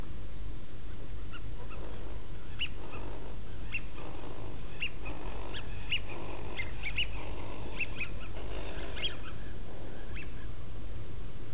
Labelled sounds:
Eurasian Wigeon (Mareca penelope)
- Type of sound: flight call, nocturnal flight call
- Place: Great Britain (near Hunmanby), North Yorkshire, England, United Kingdom
- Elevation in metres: 60
- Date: 2020-11-08 01:00